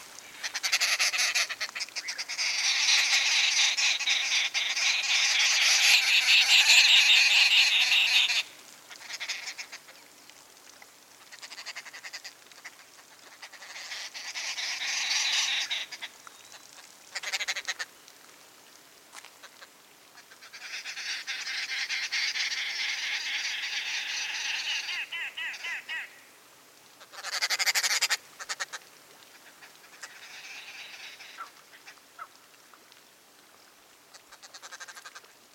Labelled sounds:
Arrow-marked Babbler (Turdoides jardineii)
- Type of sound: alarm call
- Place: Kruger Park (near Sabie Park), Ehlanzeni, Mpumalanga, South Africa
- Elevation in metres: 300
- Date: 2018-07-26 10:28
- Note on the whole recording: Babblers gone wild. Compare with XC429172 and XC429136